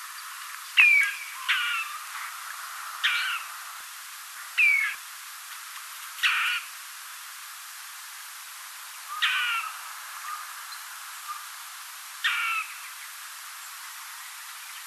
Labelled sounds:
Common Redshank (Tringa totanus)
- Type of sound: call
- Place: Momas, Pyrénées-Atlantiques, Aquitaine, France
- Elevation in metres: 150
- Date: 2013-09-10 11:30
- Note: At the edge of a lake. Next to 2 classic calls of Tringa totanus, there are other hoarse shouts. Still Tringa totanus or other species? Thank you in advance for your help. Bernard